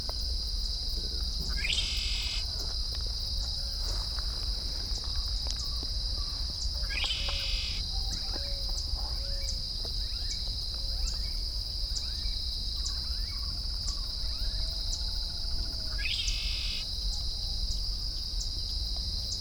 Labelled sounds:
Red-shouldered Blackbird (Agelaius assimilis)
- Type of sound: song
- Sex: female
- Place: Abreus, Cienfuegos, Cuba
- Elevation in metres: 10
- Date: 2018-03-06 09:00